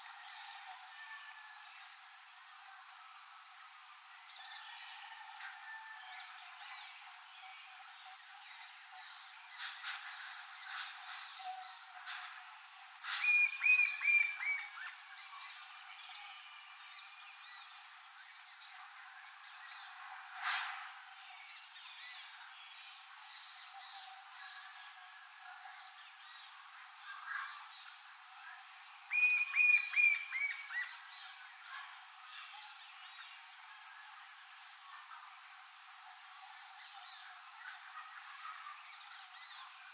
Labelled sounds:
Cream-colored Woodpecker (Celeus flavus)
- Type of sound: call